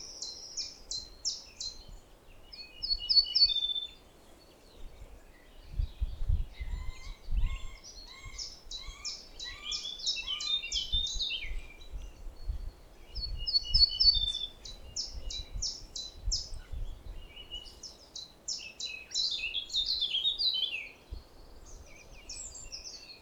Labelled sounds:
Ortolan Bunting (Emberiza hortulana)
- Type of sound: song